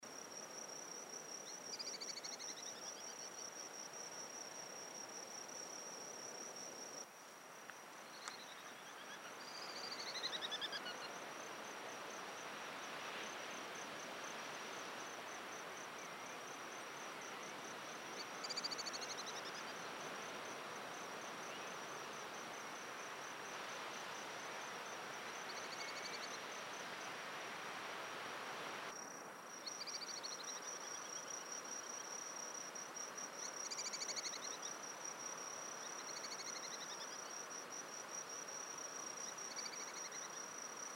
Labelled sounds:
Common Miner (Geositta cunicularia)
- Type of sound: song
- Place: Praia de Ibiraquera, Imbituba, Santa Catarina, Brazil
- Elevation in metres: 5
- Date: 2008-01-08 06:00
- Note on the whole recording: DCB 600-2